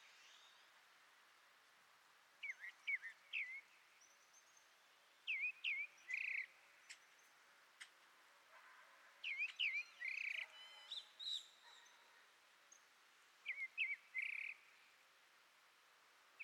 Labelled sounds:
Tropical Mockingbird (Mimus gilvus)
- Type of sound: song